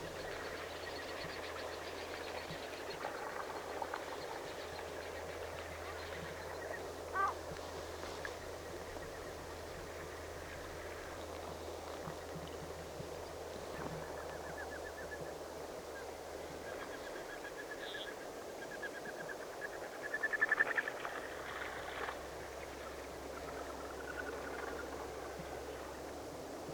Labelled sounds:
Stejneger's Scoter (Melanitta stejnegeri)
- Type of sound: wingbeats
- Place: Nariin Hüryee, Tariat, Arkhangai, Mongolia
- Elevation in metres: 2100
- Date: 2022-09-08 08:00